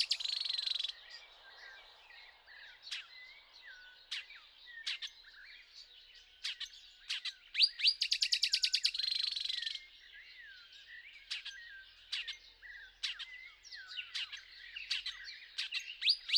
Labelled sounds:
White-throated Towhee (Melozone albicollis)
- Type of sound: song